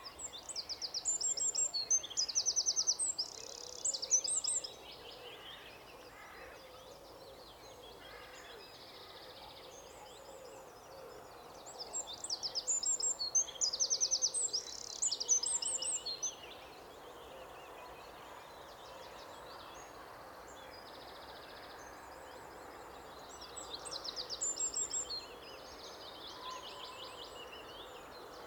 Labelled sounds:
Eurasian Wren (Troglodytes troglodytes)